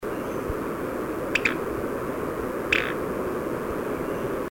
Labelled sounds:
Rufous-crowned Tody-Flycatcher (Poecilotriccus ruficeps)
- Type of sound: call
- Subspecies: ruficeps
- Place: Napo: pass of Cord. de los Guacamayos, Ecuador
- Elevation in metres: 2300
- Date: 1990-09-03